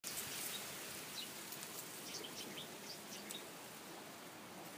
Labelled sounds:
Cetti's Warbler (Cettia cetti)
- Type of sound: song
- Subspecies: cetti
- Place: Fiume Entella, Lavagna (GE), Italy
- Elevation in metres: 10
- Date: 2016-09-06 10:00
- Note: Bird singing from the reedbed